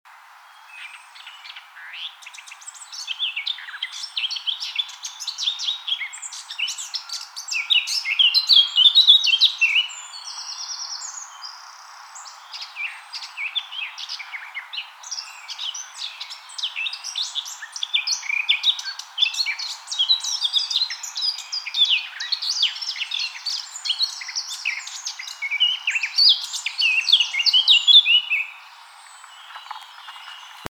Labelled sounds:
Eurasian Blackcap (Sylvia atricapilla)
- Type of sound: song
- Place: Cilgwyn, Carmarthenshire, Wales, United Kingdom
- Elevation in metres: 80
- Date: 2018-06-05 16:00